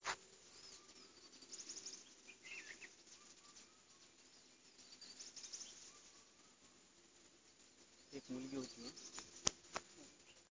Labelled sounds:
Indian Cuckoo (Cuculus micropterus)
- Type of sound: song
- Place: Sakawar, Thane, Maharashtra, India
- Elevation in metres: 20
- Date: 2015-07-18 09:16
- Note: Background has a passerine bird calling